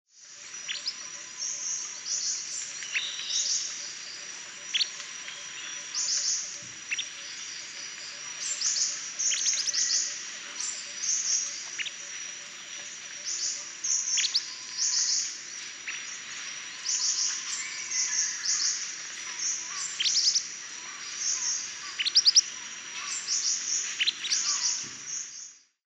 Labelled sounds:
Scarlet Minivet (Pericrocotus speciosus)
- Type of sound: call
- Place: Rainforest Discovery Center, Sepilok, Sabah, Borneo, Malaysia
- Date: 2017-02-11 08:00